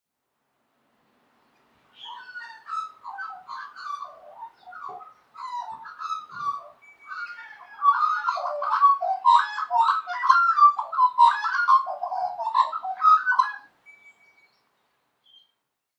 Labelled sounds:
Australian Magpie (Gymnorhina tibicen)
- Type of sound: duet, song
- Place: Littlehampton, District Council of Mount Barker, South Australia, Australia
- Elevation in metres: 360
- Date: 2020-07-04 10:18
- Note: 2 individuals calling in backyard private residence, Littlehampton, South Australia. Crimson Rosella in background. Amp Peak -3.0dB, HP Filter 300Hz 12dB, Noise Red 300Hz 12dB